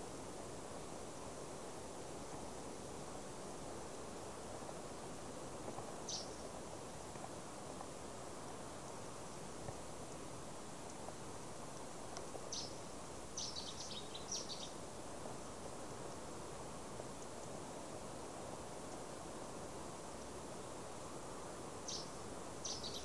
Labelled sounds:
Cetti's Warbler (Cettia cetti)
- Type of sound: song